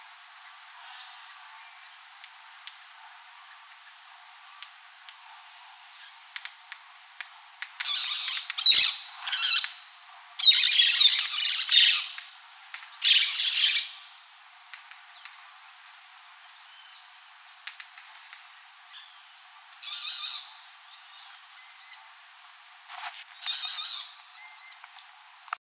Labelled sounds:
Boat-billed Flycatcher (Megarynchus pitangua)
- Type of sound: Social